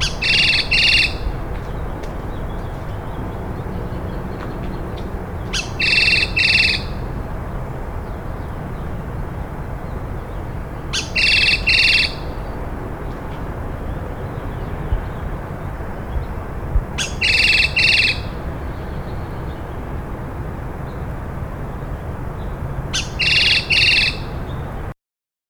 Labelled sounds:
Canyon Towhee (Melozone fusca)
- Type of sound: call